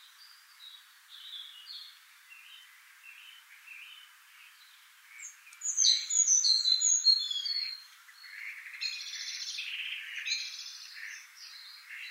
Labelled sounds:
European Robin (Erithacus rubecula)
- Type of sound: song